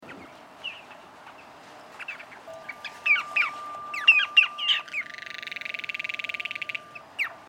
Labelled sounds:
Ruddy Turnstone (Arenaria interpres)
- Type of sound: call
- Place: Southend Pier, Southend-on-Sea, United Kingdom
- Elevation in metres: -10
- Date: 2012-03-23 11:00